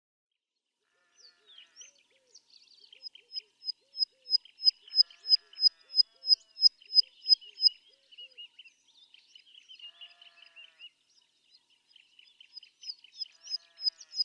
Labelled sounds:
Neddicky (Cisticola fulvicapilla)
- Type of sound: song
- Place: South of Swellendam, Western Cape, South Africa
- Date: 2017-09-27 07:30